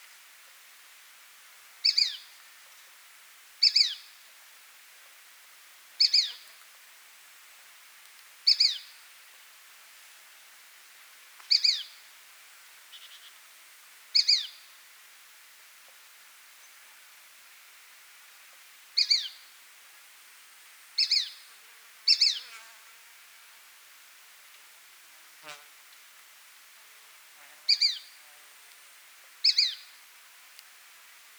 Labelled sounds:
Shikra (Accipiter badius)
- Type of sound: call